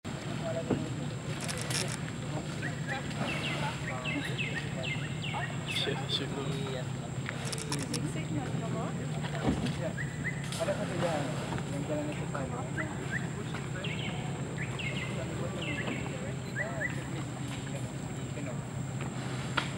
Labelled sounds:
Greater Racket-tailed Drongo (Dicrurus paradiseus)
- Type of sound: song
- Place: Kinabatangan District (near Kinabatangan), Bahagian Sandakan, Sabah, Malaysia
- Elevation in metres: 0
- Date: 2011-07-04 15:30
- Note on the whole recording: Sukau Barefoot Lodge, Kinabatangan River, Borneo: I was on a river tour to search for pygmy elephants. We encountered a small herd crossing the big river. When we encountered the small herd, I filmed a short video near the shore from the small river boat. Tropical vegetation lined the river banks. Tall grass had attracted the herd. In the background a bird was singing. In the foreground, some guests were excitedly talking about their observations. It's important for me to acknowledge that Jelle Scharringa did the ID for me. Many thanks, Larry from small cluster of villages near the bottom end of the Alaska Panhandle